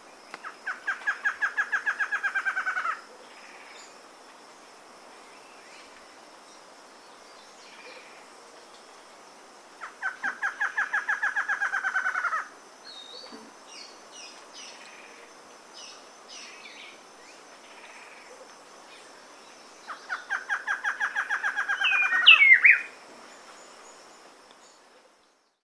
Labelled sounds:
Bar-crested Antshrike (Thamnophilus multistriatus)
- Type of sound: song